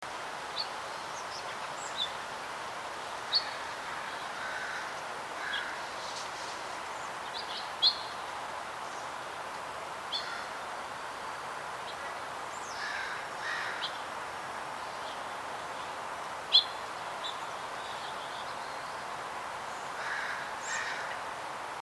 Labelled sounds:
House Finch (Haemorhous mexicanus)
- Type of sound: call
- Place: 2310 North Wygant Street, North Portland, Multnomah County, Oregon, United States
- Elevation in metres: 60
- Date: 2018-08-10 15:03